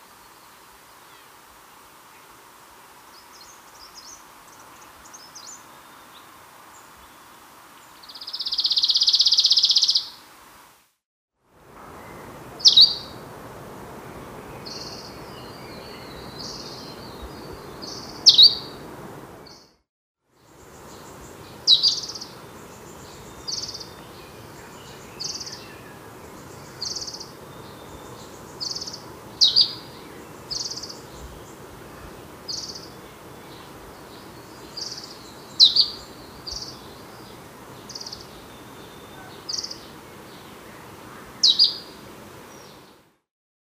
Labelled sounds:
Sikkim Treecreeper (Certhia discolor)